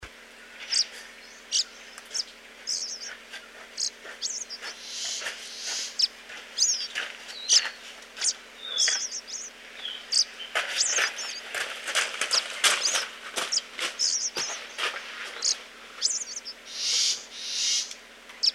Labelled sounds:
Island Thrush (Turdus poliocephalus)
- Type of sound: call
- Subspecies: papuensis
- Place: Kumul Lodge, Enga province, Papua New Guinea
- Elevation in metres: 2800
- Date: 2007-07-04 18:18
- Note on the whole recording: Very early morning; near cabbin. Sounded like subsong to me, really soft delivery